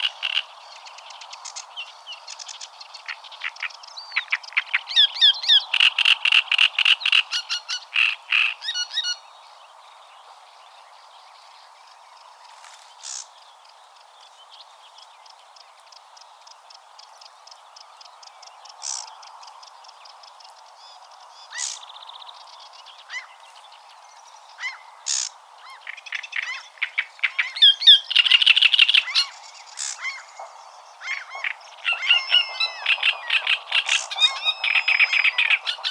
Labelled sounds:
Great Reed Warbler (Acrocephalus arundinaceus)
- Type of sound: song